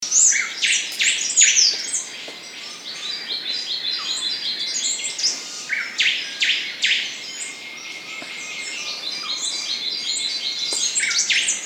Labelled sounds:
Regent Whistler (Pachycephala schlegelii)
- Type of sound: call
- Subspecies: schlegelii
- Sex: male
- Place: Arfak Mountain Trek, near Mokwan Village, West Papua >1800m (approx), Indonesia
- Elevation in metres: 2000
- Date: 2013-08-06 05:51
- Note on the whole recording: Same individual as XC163239 in the foreground